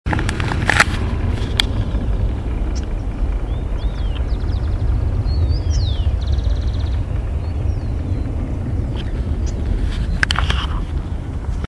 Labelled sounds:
Subtropical Doradito (Pseudocolopteryx acutipennis)
- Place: humedal jaboque, bogota, Colombia
- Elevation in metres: 2500
- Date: 2011-10-16 08:00